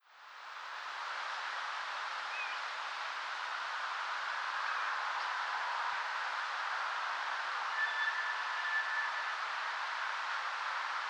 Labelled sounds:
European Golden Plover (Pluvialis apricaria)
- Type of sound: nocturnal flight call
- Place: Tartu, Tartu City, Tartu maakond, Estonia
- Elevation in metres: 70
- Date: 2022-09-20 23:00